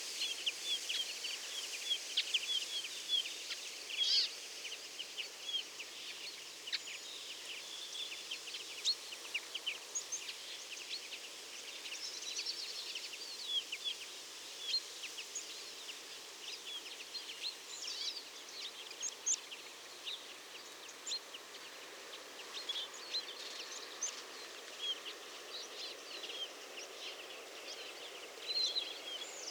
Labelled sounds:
Eurasian Bullfinch (Pyrrhula pyrrhula)
- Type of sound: flight call
- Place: Héliport CROSS Gris Nez (near Audinghen), Pas-de-Calais, Hauts-de-France, France
- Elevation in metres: 50
- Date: 2021-10-17 09:00